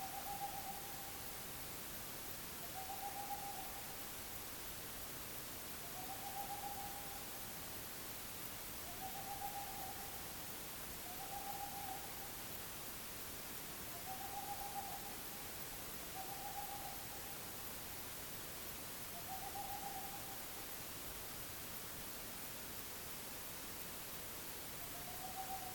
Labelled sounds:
Boreal Owl (Aegolius funereus)